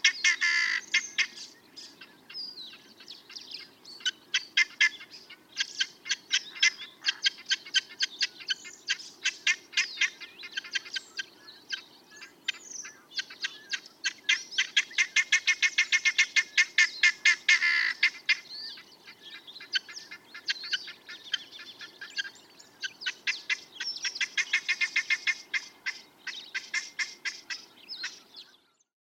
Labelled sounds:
Helmeted Guineafowl (Numida meleagris)
- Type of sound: call